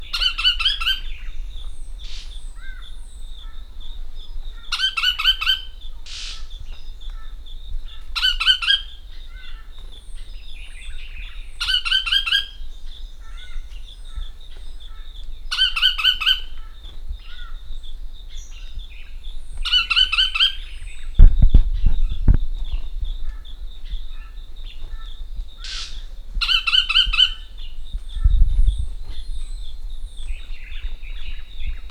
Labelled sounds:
White-eyed Foliage-gleaner (Automolus leucophthalmus)
- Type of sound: song
- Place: Bandeira, Minas Gerais, Brazil
- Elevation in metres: 400
- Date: 2016-09-19 07:00